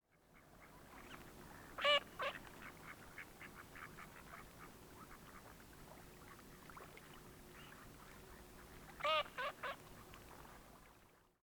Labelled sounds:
Eurasian Teal (Anas crecca)
- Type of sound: call
- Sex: female
- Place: Gmina Krzywiń (near Krzywiń), Powiat kościański, Wielkopolskie, Poland
- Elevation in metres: 70
- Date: 2021-08-12 03:27